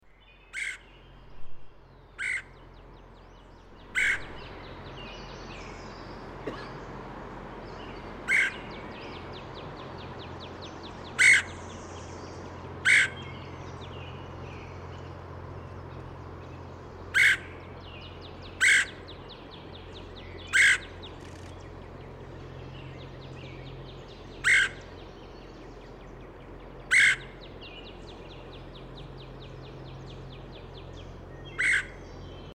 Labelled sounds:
Red-headed Woodpecker (Melanerpes erythrocephalus)
- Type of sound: call
- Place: Pelee (near Leamington), Essex County, Ontario, Canada
- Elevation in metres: 180
- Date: 2019-05-16 15:00